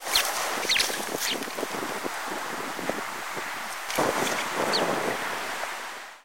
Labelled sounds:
Red-necked Stint (Calidris ruficollis)
- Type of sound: flight call
- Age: juvenile
- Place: Posolskoye, Kabanskiy rayon, Buryatiya Republits, Russian Federation
- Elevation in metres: 460
- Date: 2009-09-06 14:00